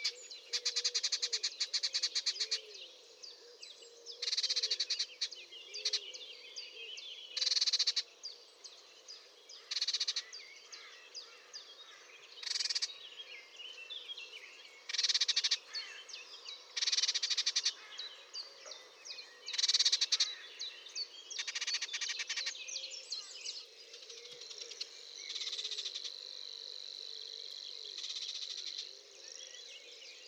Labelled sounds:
Melodious Warbler (Hippolais polyglotta)